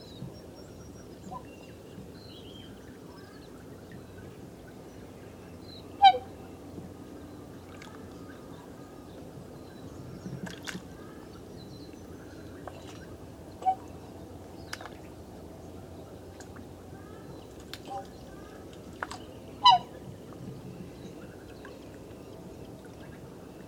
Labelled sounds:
Black Swan (Cygnus atratus)
- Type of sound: call